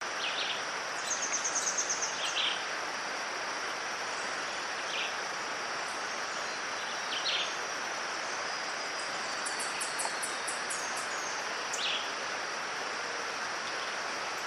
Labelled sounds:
Guira Tanager (Hemithraupis guira)
- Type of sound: call, song
- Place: Fagundes Varela, Rio Grande do Sul, Brazil
- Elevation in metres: 600
- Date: 2013-02-20 10:00